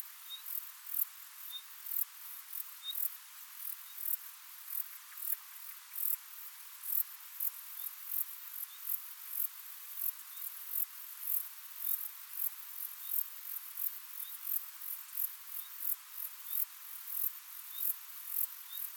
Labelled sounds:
Common Nightingale (Luscinia megarhynchos)